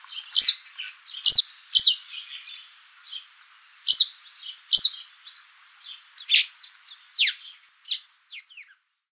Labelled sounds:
Cape Sparrow (Passer melanurus)
- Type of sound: call
- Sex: male
- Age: adult
- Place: City of Matlosana (near Klerksdorp), Southern DC, North West, South Africa
- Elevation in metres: 1300
- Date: 2020-02-22 06:30
- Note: Calling from top of tree while preening in suburban garden